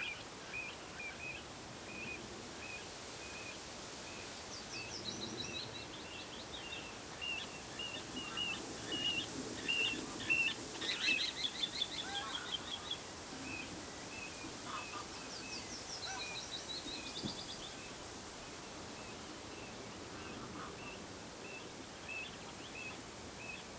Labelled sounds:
Little Ringed Plover (Charadrius dubius)